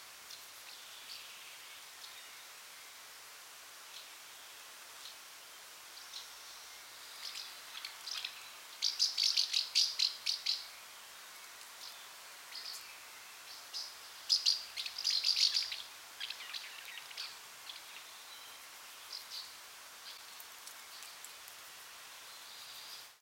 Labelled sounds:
Common House Martin (Delichon urbicum)
- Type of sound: call